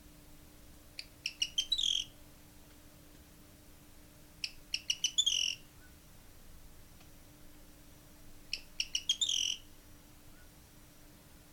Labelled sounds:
Pearly-vented Tody-Tyrant (Hemitriccus margaritaceiventer)